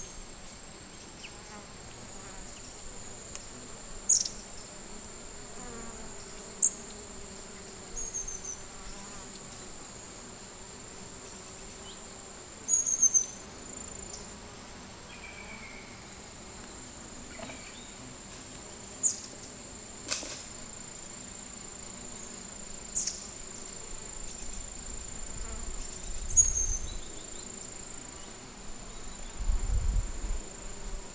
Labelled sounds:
Long-tailed Tit (Aegithalos caudatus)
- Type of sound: call